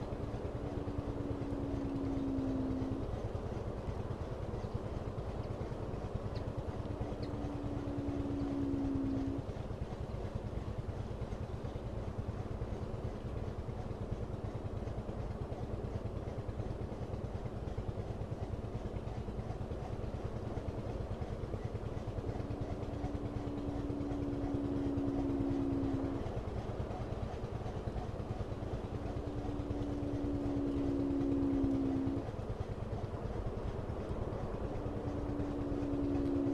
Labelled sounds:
Common Buttonquail (Turnix sylvaticus)
- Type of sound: song